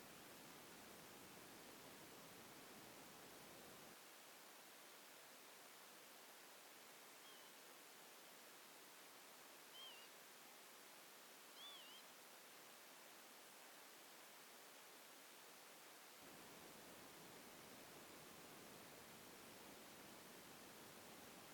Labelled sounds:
Northern Lapwing (Vanellus vanellus)
- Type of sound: nocturnal flight call
- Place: Great Britain (near Mulbarton), Norfolk, England, United Kingdom
- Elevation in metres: 40
- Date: 2021-10-07 03:30